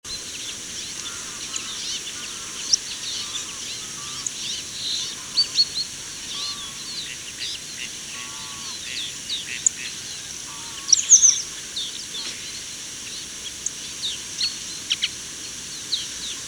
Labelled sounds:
Rustic Bunting (Emberiza rustica)
- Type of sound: flight call
- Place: Horns Båtvarv, Sweden
- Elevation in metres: 0
- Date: 2023-10-01 07:35